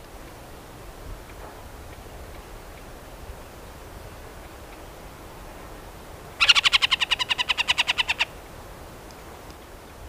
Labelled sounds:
Cinereous Harrier (Circus cinereus)
- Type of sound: alarm call (female)